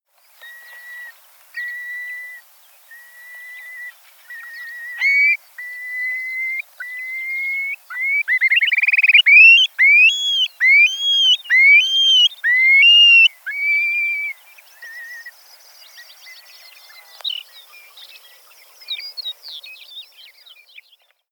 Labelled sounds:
Long-billed Curlew (Numenius americanus)
- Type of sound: song
- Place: Bitter Creek Wilderness Study Area, Valley County, Montana, United States
- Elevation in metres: 900
- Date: 2015-06-23
- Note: Field Number: MT2015 JRS 28; agitated vocalizations of a nearby nesting pair; short grass prairie